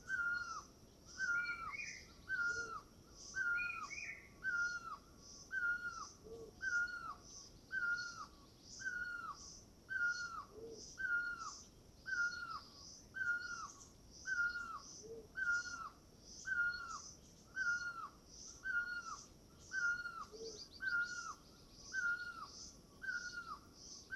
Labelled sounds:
Nepal Fulvetta (Alcippe nipalensis)